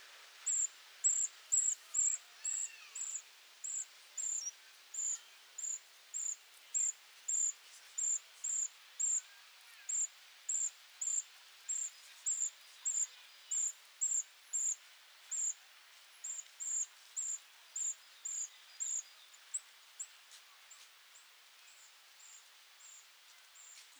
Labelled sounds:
Short-toed Treecreeper (Certhia brachydactyla)
- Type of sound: call
- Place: Botanical school, Jardin des Plantes, Paris, Île-de-France, France
- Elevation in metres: 40
- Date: 2019-05-15 17:00
- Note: A nesting pair calling from a bush in a public park. Distance: <2m Edits: -12dB high-pass filter at 5000Hz Equipment: Tascam DR05 + Sennheiser ME66/K6 + Rycote Windjammer